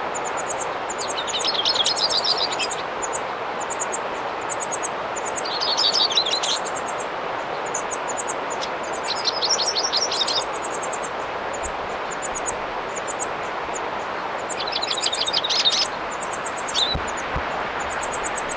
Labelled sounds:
Yellow-bellied Siskin (Spinus xanthogastrus)
- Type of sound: song